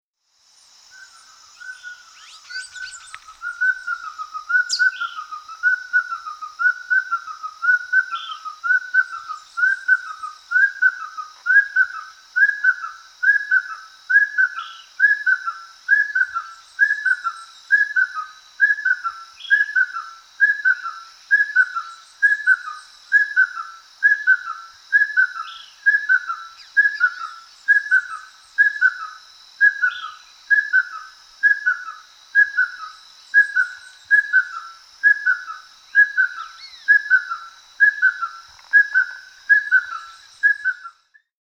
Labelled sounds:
Chestnut-headed Crake (Rufirallus castaneiceps)
- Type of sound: duet
- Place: Allpahuayo - Mishana Reserve, Loreto, Peru
- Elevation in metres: 120
- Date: 2010-07-19 17:00